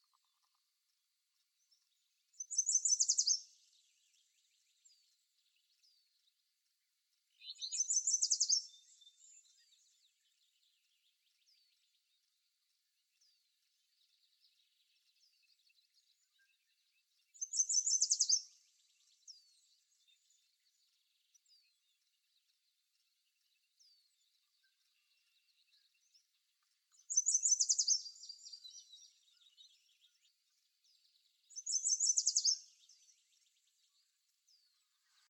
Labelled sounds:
American Yellow Warbler (Setophaga aestiva)
- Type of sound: song